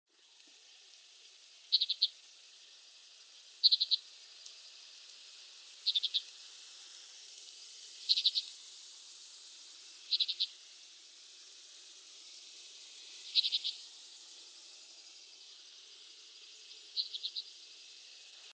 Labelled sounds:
Antillean Nighthawk (Chordeiles gundlachii)
- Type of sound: nocturnal flight call
- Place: San Jose de Feliciano, Feliciano, Entre Ríos, Argentina
- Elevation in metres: 70
- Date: 2021-12-13 21:00